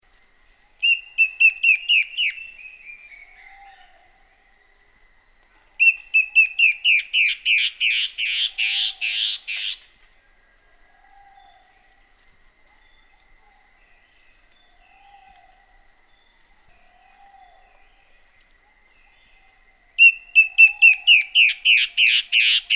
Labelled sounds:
Imeri Warbling Antbird (Hypocnemis flavescens)
- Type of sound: song
- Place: Mitu, Vaupes, Colombia
- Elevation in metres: 190
- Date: 2011-06-10 09:40
- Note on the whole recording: natural vocalization; song duet from a pair of birds